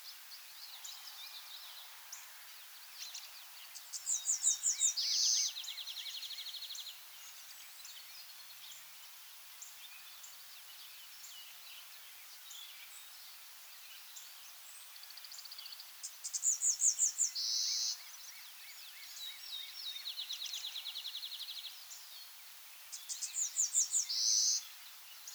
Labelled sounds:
Blue-winged Warbler (Vermivora cyanoptera)
- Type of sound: song
- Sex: male
- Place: Lyon's Woods Forest Preserve, Lake County, Illinois, United States
- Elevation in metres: 200
- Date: 2020-07-06 06:15
- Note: Singing in secondary growth in small shrub. Preening between songs